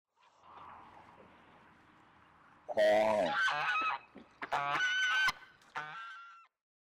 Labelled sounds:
Great White Pelican (Pelecanus onocrotalus)
- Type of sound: call
- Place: Callantsoog, Duinroosweg (near Callantsoog), Schagen, Noord-Holland, Netherlands
- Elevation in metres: 0
- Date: 2015-02-21 15:00
- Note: A long staying bird in the Netherlands, origin unknown. Ducks and feral geese are feeding around the pelican. One goose approaches the pelican aggressively. First the pelican calls and then the goose starts calling